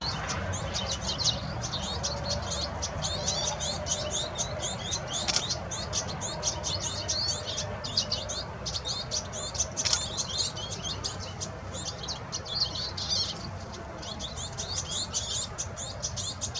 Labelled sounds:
Red-billed Firefinch (Lagonosticta senegala)
- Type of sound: song
- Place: Djanet, Wilaya d'Illizi, Algeria
- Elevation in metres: 1000
- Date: 2018-12-08 08:37
- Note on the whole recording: Think it's first sound recorded of this bird in Algeria. Small flock around 16 ind